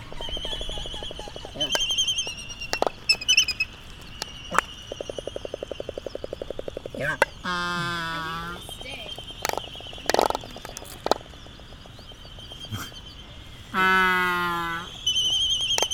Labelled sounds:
Laysan Albatross (Phoebastria immutabilis)